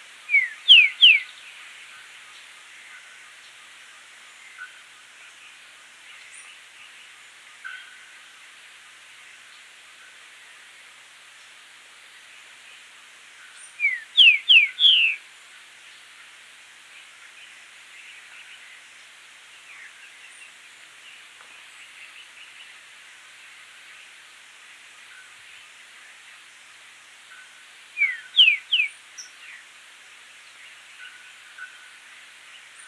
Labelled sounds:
Green-winged Saltator (Saltator similis)